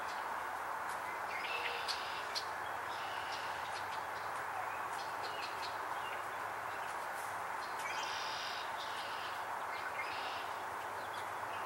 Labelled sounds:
Red-winged Blackbird (Agelaius phoeniceus)